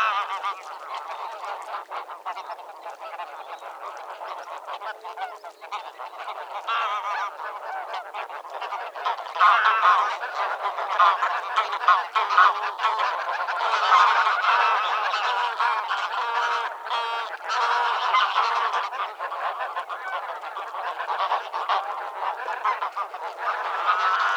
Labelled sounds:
Greylag Goose (Anser anser)